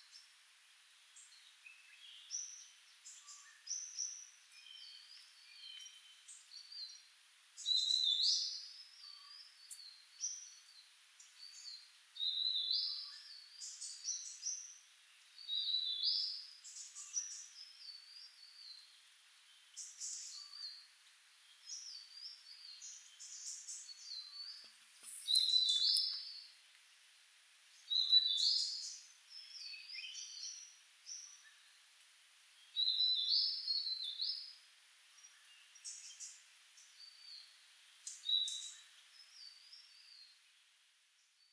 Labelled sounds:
Grey-headed Canary-flycatcher (Culicicapa ceylonensis)